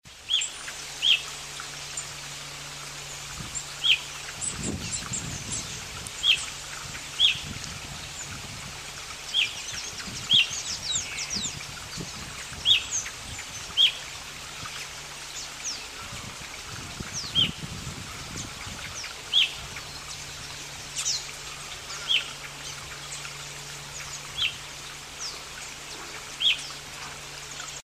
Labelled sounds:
Chiguanco Thrush (Turdus chiguanco)
- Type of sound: alarm call
- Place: Quebrada San Lorenzo, Salta, Argentina
- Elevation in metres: 1200
- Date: 2010-09-19